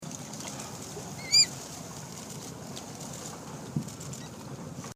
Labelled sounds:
Pomarine Jaeger (Stercorarius pomarinus)
- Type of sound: flight call
- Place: New South Wales, Australia
- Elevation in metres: 0
- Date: 2015-01-24 14:00
- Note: A large number of Pomarine Skuas were observed on the Wollongong Pelagic. This recording was of an individual flying around the boat when it was motoring back to shore in the afternoon. The bird circled the boat at between 3-6m and called occasionally, often when chum was thrown overboard which Wedge-tailed Shearwaters would dive for and the Skuas (including this bird) would subsequently try to steal from them